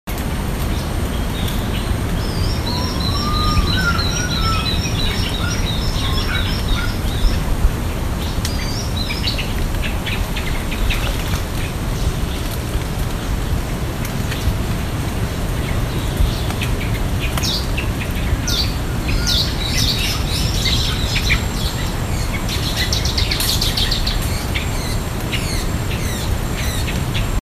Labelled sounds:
Madagascar Green Pigeon (Treron australis)
- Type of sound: song
- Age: adult
- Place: Antsiranana Rural, Antsiranana Province, Madagascar
- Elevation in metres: 40
- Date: 2020-09-26 08:30
- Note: iPhone 6s recording. Noisy but clear